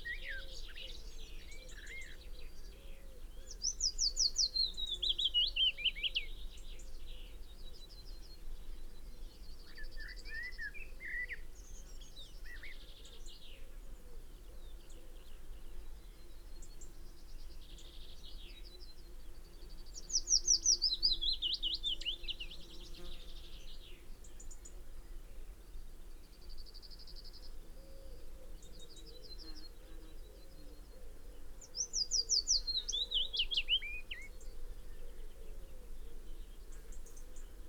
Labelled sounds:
Willow Warbler (Phylloscopus trochilus)
- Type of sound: song